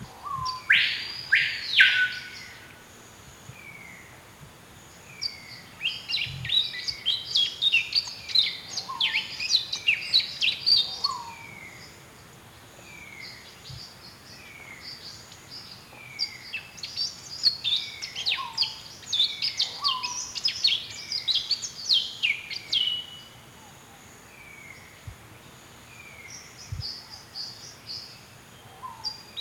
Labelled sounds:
Orange-throated Tanager (Wetmorethraupis sterrhopteron)
- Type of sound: song